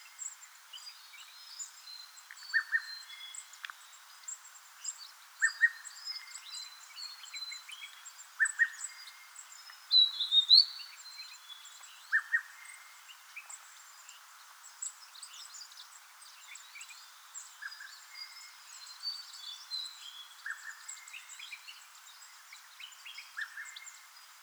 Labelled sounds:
Black-throated Bushtit (Aegithalos concinnus)
- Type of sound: call